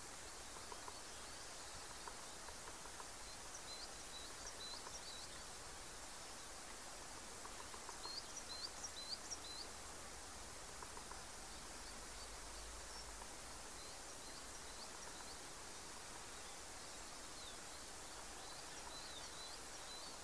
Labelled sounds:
Coal Tit (Periparus ater)